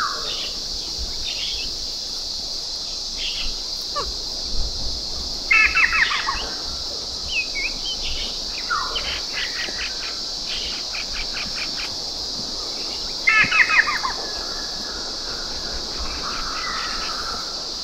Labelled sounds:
Giant Coua (Coua gigas)
- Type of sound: song